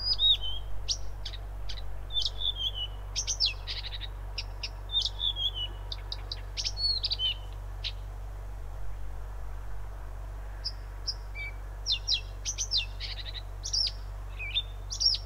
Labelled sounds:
Blyth's Reed Warbler (Acrocephalus dumetorum)